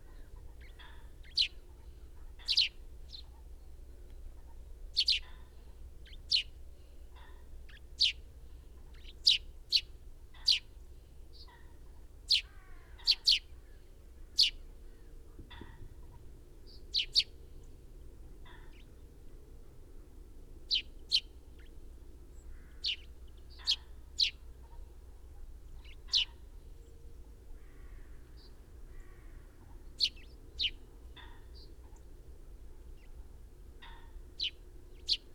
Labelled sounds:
Eurasian Tree Sparrow (Passer montanus)
- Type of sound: call